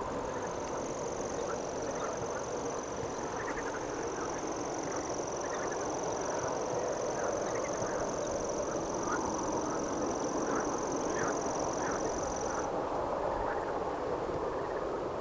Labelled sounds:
Common Grasshopper Warbler (Locustella naevia)
- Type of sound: song